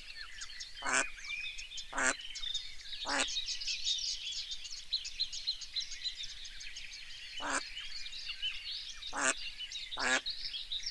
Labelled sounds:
Mallard (Anas platyrhynchos)
- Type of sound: call